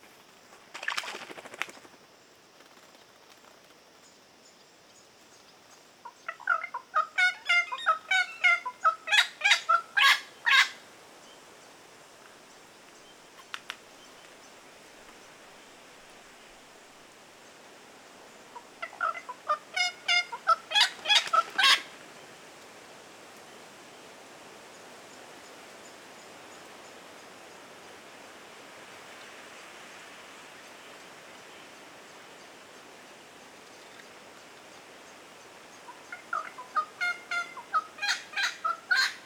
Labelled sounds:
Little Wattlebird (Anthochaera chrysoptera)